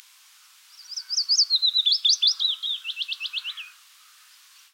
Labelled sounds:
Willow Warbler (Phylloscopus trochilus)
- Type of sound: song
- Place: Vadso, Vadsø, Finnmark, Norway
- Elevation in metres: 20
- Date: 2019-08-29 07:30